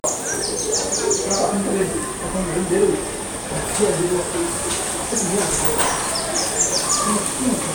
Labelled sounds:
Olive-bellied Sunbird (Cinnyris chloropygius)
- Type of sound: call
- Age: adult
- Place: Ouidah, Ouidah, Atlantique, Benin
- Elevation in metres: 20
- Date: 2024-01-09 18:46
- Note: Sound recording was normalised and a High pass filter (250Hz) was applied. Identification was based on similarly sounding and looking recordings. Not 100% sure